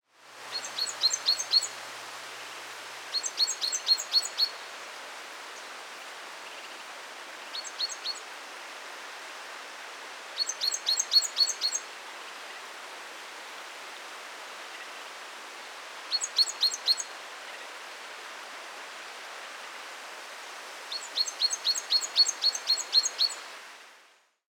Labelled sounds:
Great Tit (Parus major)
- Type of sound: song
- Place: Eshaqi, North Khorasan Province, Iran
- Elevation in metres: 600
- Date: 2022-04-28 11:10
- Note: Same bird as XC743459. High-pass filtered. sd702 + me66